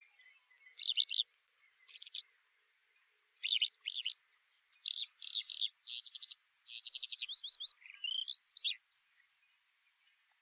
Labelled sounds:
Eurasian Skylark (Alauda arvensis)
- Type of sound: song
- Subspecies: arvensis
- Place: Menzingen ZG, Switzerland
- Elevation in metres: 830
- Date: 2010-05-22 09:00
- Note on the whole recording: short song sequences sung from the ground